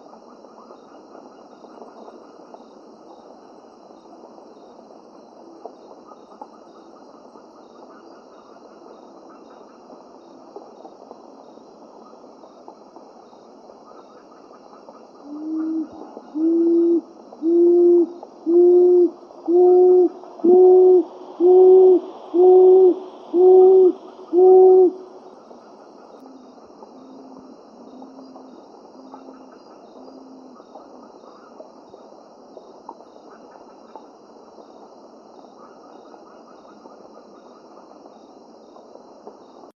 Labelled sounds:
Papuan Frogmouth (Podargus papuensis)
- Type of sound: song